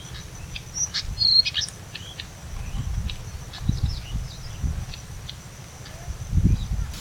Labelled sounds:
White-tailed Stonechat (Saxicola leucurus)
- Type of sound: song
- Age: adult
- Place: Panchanandapur IBA, Malda, West Bengal, India
- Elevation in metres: 30
- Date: 2021-01-04 11:38